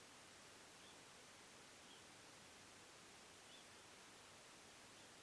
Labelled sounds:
Tawny Owl (Strix aluco)
- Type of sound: call
- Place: Wilhelminaoord, Westerveld, Drenthe, Netherlands
- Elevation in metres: 10
- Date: 2022-08-03 04:50